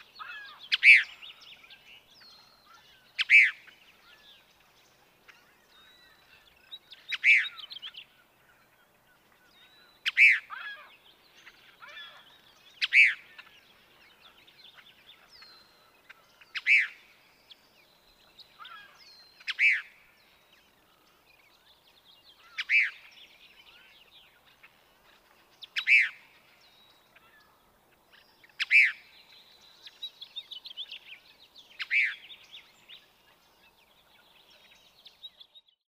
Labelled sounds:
Cassin's Kingbird (Tyrannus vociferans)
- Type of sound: call